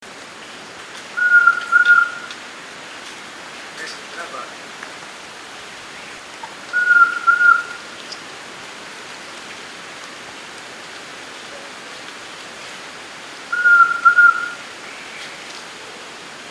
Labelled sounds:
East Brazilian Pygmy Owl (Glaucidium minutissimum)
- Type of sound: song
- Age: adult
- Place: Taquaral de Goiás, Taquaral de Goiás, Goiás, Brazil
- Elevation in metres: 750
- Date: 2022-04-14 9:45
- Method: in the hand